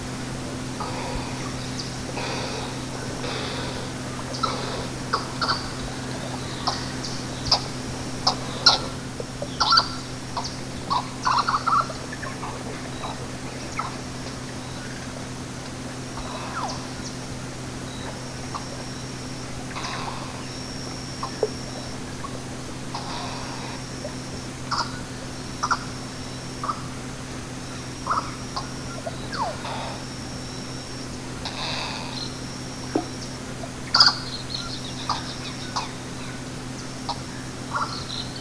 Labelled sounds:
Greater Ani (Crotophaga major)
- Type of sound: call, song
- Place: La Selva Lodge, Sucumbios/Napo, Ecuador
- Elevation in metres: 230
- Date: 1991-02-11
- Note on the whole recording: Small group